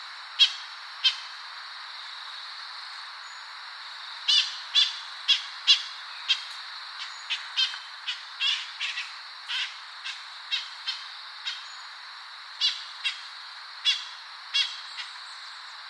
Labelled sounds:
Mindanao Hornbill (Penelopides affinis)
- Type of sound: call
- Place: Mount Kitanglad Range Natural Park (near Malaybalay City), Bukidnon, Northern Mindanao, Philippines
- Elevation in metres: 1700
- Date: 2016-03-24 09:00